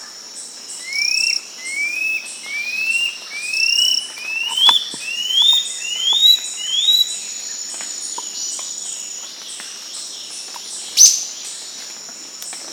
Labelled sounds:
Common Scale-backed Antbird (Willisornis poecilinotus)
- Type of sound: call, song
- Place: Cabo Frio, Amazonas, Brazil
- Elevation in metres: 140
- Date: 2018-06-27 06:31
- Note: Female-plumaged bird singing, plus 2 call types